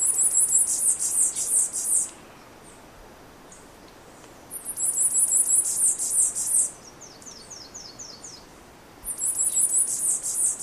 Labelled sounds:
Bananaquit (Coereba flaveola)
- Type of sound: song